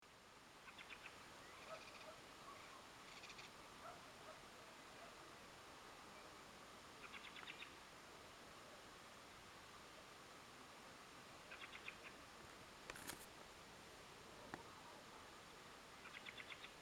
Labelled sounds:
Fieldfare (Turdus pilaris)
- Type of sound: song
- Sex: male
- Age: adult
- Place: Toky, Pidvolochys'kyi district, Ternopil's'ka oblast, Ukraine
- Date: 2021-03-29 18:34